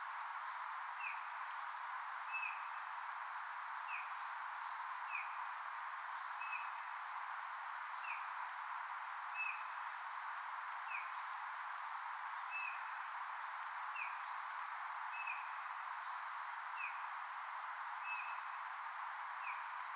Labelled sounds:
Eurasian Bullfinch (Pyrrhula pyrrhula)
- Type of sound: call